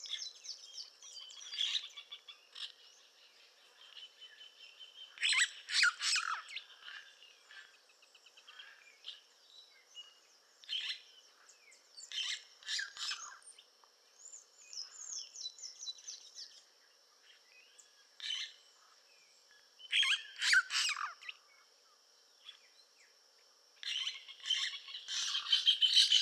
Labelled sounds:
Rufous Hornero (Furnarius rufus)